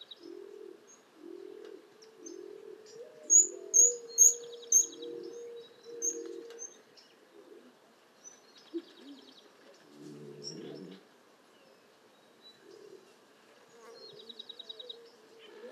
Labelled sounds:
Band-tailed Pigeon (Patagioenas fasciata)